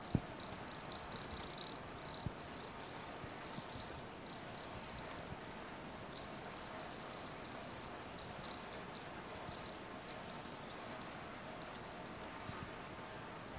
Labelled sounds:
Pale-footed Swallow (Orochelidon flavipes)
- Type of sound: call
- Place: Guaramacal NP, Trujillo, Venezuela
- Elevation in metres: 1600
- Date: 1992-10-11
- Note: ID certainty 100%. (Archiv. tape 3 side A track 13 seq. A)